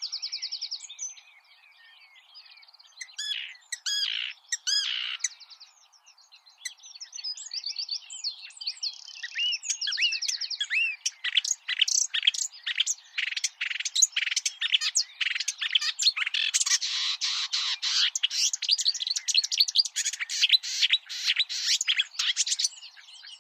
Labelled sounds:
Marsh Warbler (Acrocephalus palustris)
- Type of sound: song